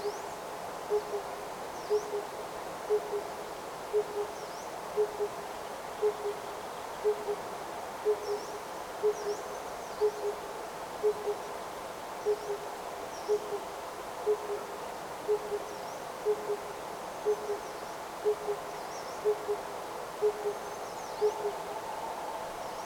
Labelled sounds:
Oriental Cuckoo (Cuculus optatus)
- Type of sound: song